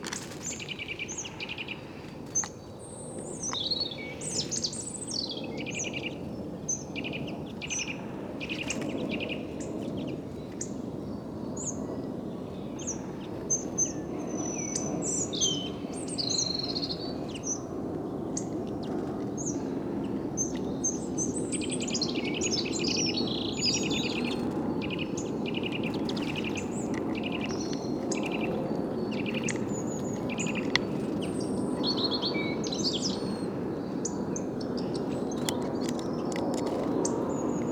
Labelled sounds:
Eurasian Nuthatch (Sitta europaea)
- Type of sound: call
- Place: Marly-le-Roi, Yvelines, Île-de-France, France
- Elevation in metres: 130
- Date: 2018-03-17 09:00